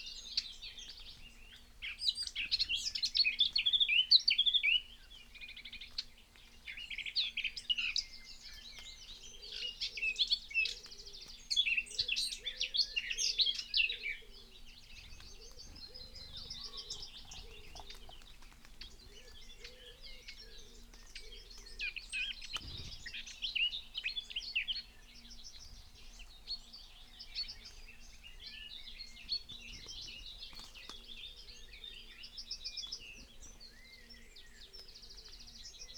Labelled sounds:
Eurasian Blackcap (Sylvia atricapilla)